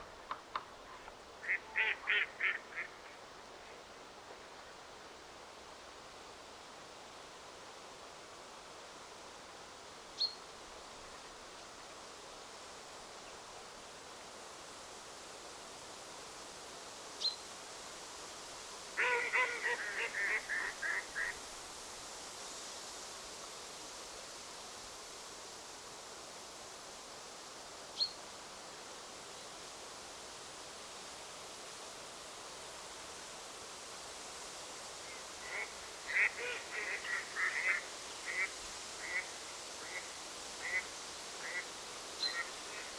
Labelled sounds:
Mallard (Anas platyrhynchos)
- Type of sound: call
- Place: Saulgé, Vienne, Aquitaine-Limousin-Poitou-Charentes, France
- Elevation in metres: 120
- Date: 2017-10-23 17:00